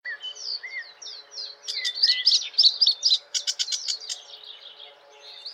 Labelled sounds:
Sedge Warbler (Acrocephalus schoenobaenus)
- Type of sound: song
- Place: De Zegge (near Geel), Antwerpen, Vlaanderen, Belgium
- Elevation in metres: 10
- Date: 2020-05-07 10:05